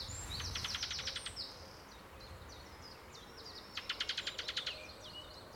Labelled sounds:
Ring Ouzel (Turdus torquatus)
- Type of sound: alarm call, call
- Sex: male
- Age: adult
- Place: Batteriskoven, Skagen, Frederikshavn Municipality, North Denmark Region, Denmark
- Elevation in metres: 0
- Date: 2022-04-29 07:15